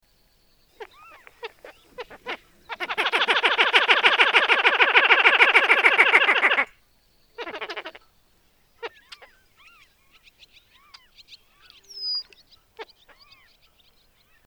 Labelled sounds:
Pied-billed Grebe (Podilymbus podiceps)
- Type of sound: call
- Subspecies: podiceps
- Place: Burke County prairie potholes, North Dakota, United States
- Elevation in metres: 750
- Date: 2012-06-08 12:00
- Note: natural vocalizations from a pair of birds at fairly close range on a large prairie pothole. A few quiet single note calls and a loud chatter duet